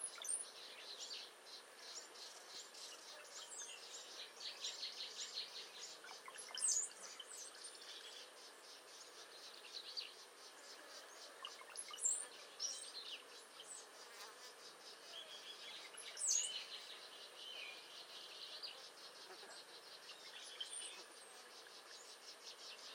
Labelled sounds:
Brown-headed Cowbird (Molothrus ater)